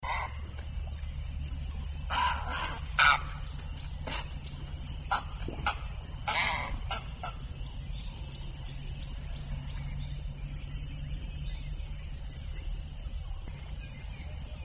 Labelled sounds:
Grey Heron (Ardea cinerea)
- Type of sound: call
- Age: nestling
- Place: Kruger Park (near Skukuza), Ehlanzeni, Mpumalanga, South Africa
- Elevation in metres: 280
- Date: 2010-11-29 06:00
- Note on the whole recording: Chicks calling from nest to adult